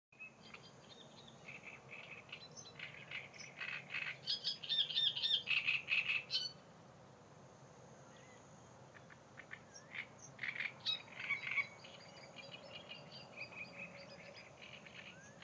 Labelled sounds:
Great Reed Warbler (Acrocephalus arundinaceus)
- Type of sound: song
- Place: Venezia, Città Metropolitana di Venezia, Veneto, Italy
- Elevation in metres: 0
- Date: 2018-06-19 05:00